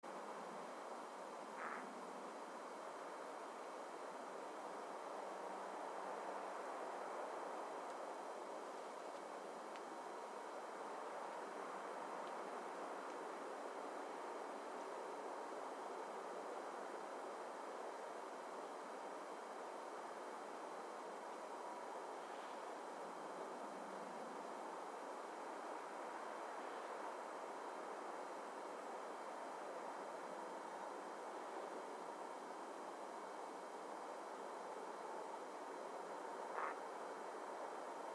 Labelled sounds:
Eurasian Jay (Garrulus glandarius)
- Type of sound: call
- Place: Bobingen / Schwettinger -in Bayern, Germany
- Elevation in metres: 500
- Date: 2018-12-07 10:00
- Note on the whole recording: "soft call.....perched by stormy weather" -- in mixed forest...with sennheisser ME67 diredtly infront of a conifere by very stormy weather -- the all during high frequence sound was technical error interference, sorry .... -- sound was trapped -- for some days. place: (( woiMittlLOF3tanspu )) .. the this-complete-timer-task see here